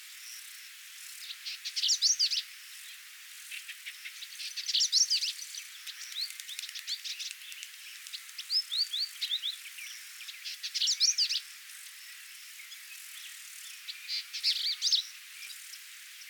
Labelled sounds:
Village Indigobird (Vidua chalybeata)
- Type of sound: call
- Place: City of Matlosana (near Klerksdorp), Southern DC, North West, South Africa
- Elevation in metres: 1300
- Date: 2020-02-15 15:30